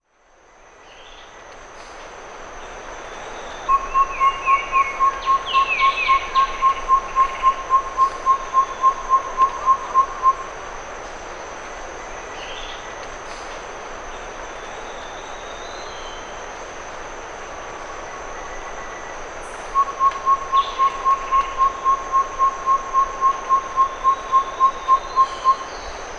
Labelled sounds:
Black-throated Babbler (Stachyris nigricollis)
- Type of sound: song
- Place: Ulu Segama, Sabah, Borneo, Malaysia
- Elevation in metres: 300